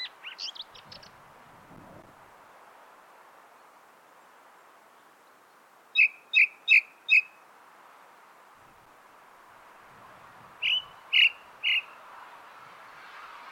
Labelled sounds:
Ring Ouzel (Turdus torquatus)
- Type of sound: song